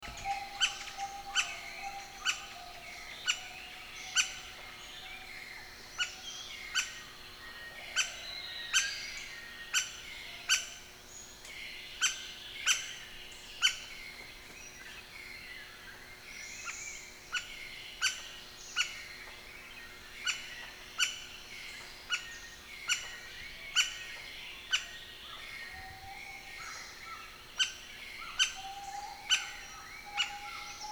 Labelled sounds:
Laced Woodpecker (Picus vittatus)
- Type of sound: call
- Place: Sangkrous Preychheu Community Forest, Cambodia
- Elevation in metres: 60
- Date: 2010-11-13 09:18